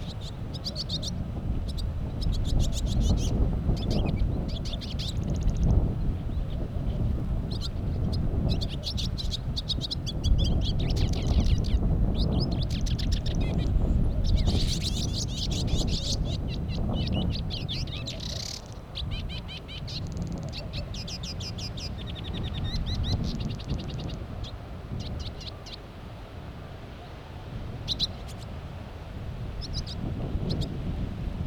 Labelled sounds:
Ethiopian Swallow (Hirundo aethiopica)